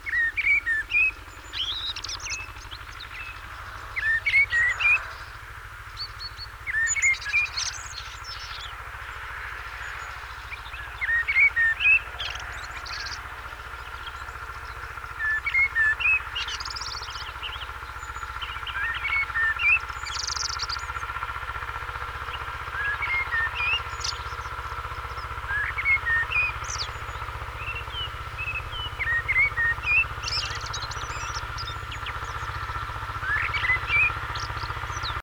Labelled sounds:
Common Blackbird (Turdus merula)
- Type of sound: song